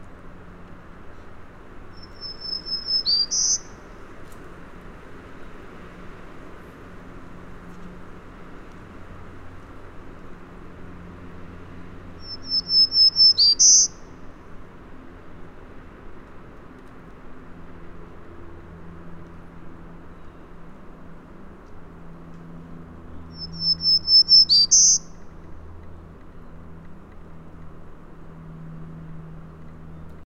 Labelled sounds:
Black-throated Green Warbler (Setophaga virens)
- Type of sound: song